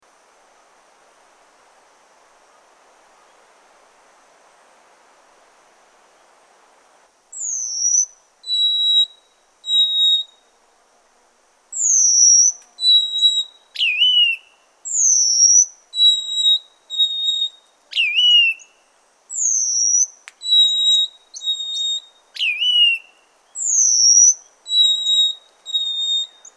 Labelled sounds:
Boulder Chat (Pinarornis plumosus)
- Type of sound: song
- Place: Dzalamyama, rocky ridge s of Forst Lodge, Central Region, Malawi
- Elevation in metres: 1400
- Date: 2015-11-27 08:25
- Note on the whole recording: Calling from mid canopy